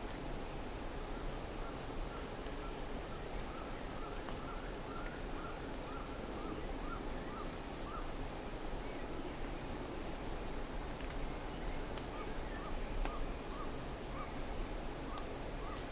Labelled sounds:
Andean Guan (Penelope montagnii)
- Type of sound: call
- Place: PNN Chingaza, San Fransisco, La Calera, Cundinamarca, Colombia
- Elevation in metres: 2970
- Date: 2003-11-20